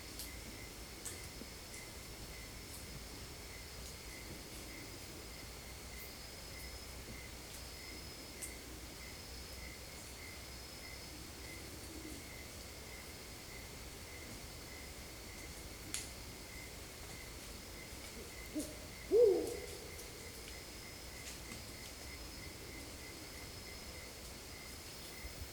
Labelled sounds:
Black-banded Owl (Strix huhula)